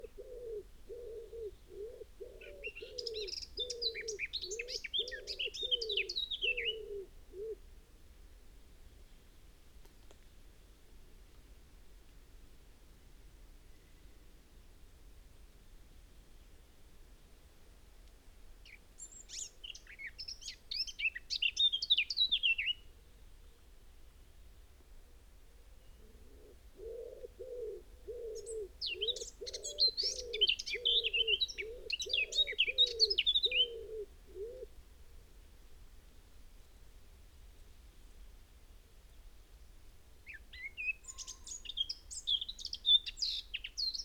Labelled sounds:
Eurasian Blackcap (Sylvia atricapilla)
- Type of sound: song
- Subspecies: atricapilla
- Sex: male
- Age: adult
- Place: Ryedale District (near West Heslerton), North Yorkshire, England, United Kingdom
- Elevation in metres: 130
- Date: 2021-06-12 06:55